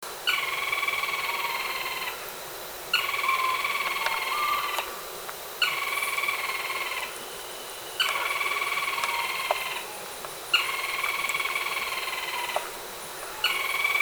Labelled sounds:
Olive-backed Foliage-gleaner (Automolus infuscatus)
- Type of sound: song
- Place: Purus River, Boca do Acre, State of Amazonas, Brazil
- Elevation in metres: 150
- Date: 2016-05-24 06:30
- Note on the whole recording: FCF01647 - Fonoteca Casa da Floresta